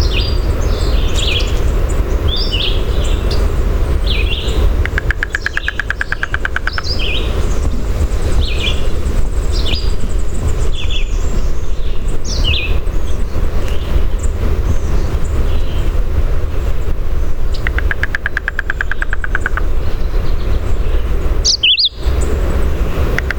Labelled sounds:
Yellow-billed Cuckoo (Coccyzus americanus)
- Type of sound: call